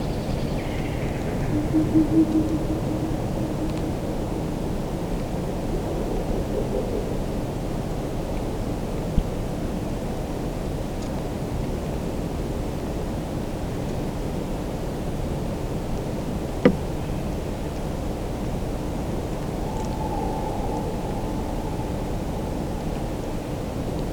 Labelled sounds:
Ural Owl (Strix uralensis)
- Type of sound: alarm call